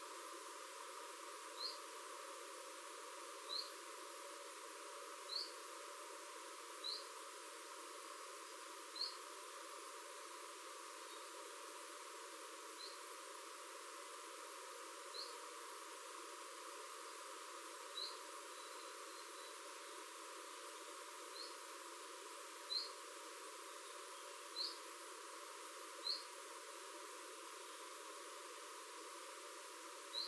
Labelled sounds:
Common Chiffchaff (Phylloscopus collybita)
- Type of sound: call